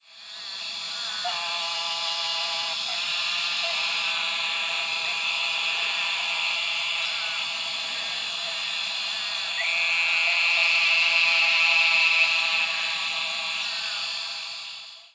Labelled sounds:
Sheep Frog (Hypopachus variolosus)
- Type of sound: advertisement call
- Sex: male
- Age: adult
- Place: Concepcion, Duval County, Texas, United States
- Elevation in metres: 100
- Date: 2015-05-12 21:53
- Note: This recording features a very loud background chorus of Gastrophryne olivacea with a few very loud Hypopachus variolosus in the mix. These Sheep Frogs and Narrow-mouthed Toads were calling from a flooded roadside area after 8 inches of rain the previous day. I heard hundreds (thousands?) of Sheep Frogs in the southern part of the county here